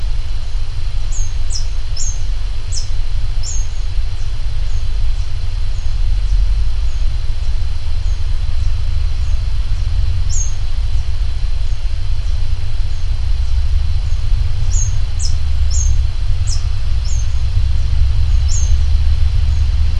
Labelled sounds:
Scale-throated Hermit (Phaethornis eurynome)
- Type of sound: song
- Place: Vidal Ramos, Santa Catarina, Brazil
- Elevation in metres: 400
- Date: 2011-08-16 13:28